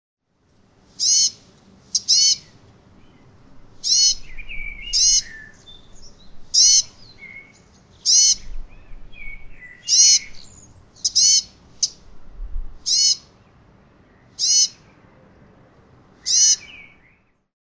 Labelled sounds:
Lesser Whitethroat (Curruca curruca)
- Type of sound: begging call
- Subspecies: curruca
- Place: Helsingborg, Helsingborg, Skåne County, Sweden
- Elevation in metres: 40
- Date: 2009-06-06 12:00